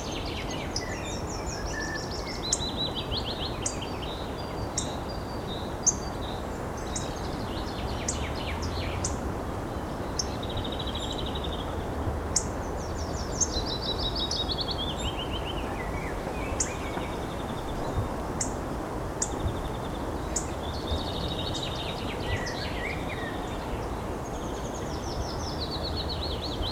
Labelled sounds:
Hawfinch (Coccothraustes coccothraustes)